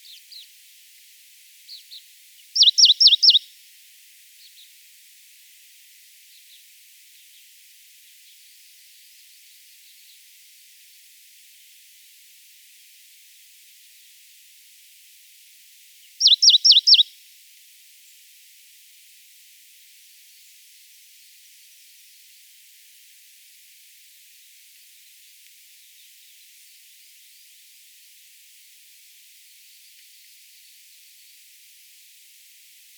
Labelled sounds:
Dusky Warbler (Phylloscopus fuscatus)
- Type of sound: song